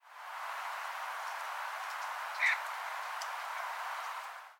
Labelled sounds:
Black-headed Gull (Chroicocephalus ridibundus)
- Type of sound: call
- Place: Robertsfors Ö, Robertsfors Municipality, Västerbottens län, Sweden
- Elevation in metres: 0
- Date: 2019-09-30 00:30